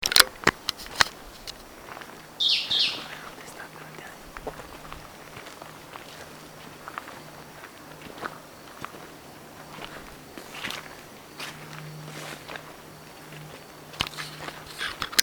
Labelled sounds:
Beautiful Jay (Cyanolyca pulchra)
- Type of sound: song
- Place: El Carmen de Atrato, Chocó, Colombia
- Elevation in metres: 1800
- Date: 2015-12-23 08:30